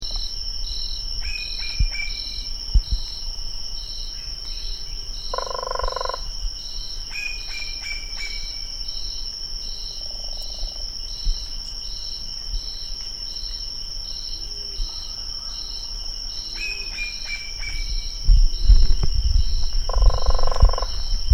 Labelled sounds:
Ochre-backed Woodpecker (Celeus ochraceus)
- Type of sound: drumming, song
- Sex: male
- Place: Estação de Pesquisa do Canguçu - Pium - Tocantins State, Brazil
- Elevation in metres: 180
- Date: 2009-11-06 10:30